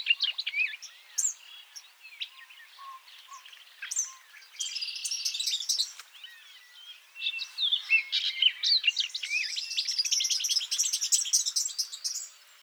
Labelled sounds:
Baltimore Oriole (Icterus galbula)
- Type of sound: song